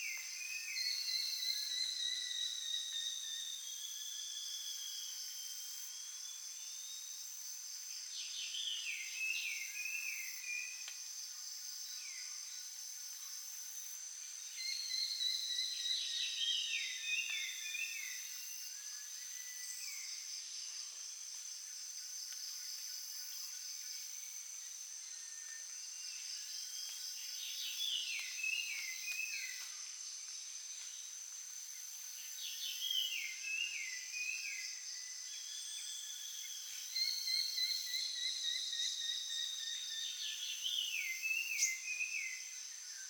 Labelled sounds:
Maroon Woodpecker (Blythipicus rubiginosus)
- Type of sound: song
- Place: Lenggor, Mersing District (near Kahang), Johor, Malaysia
- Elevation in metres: 60
- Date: 2022-07-31 07:41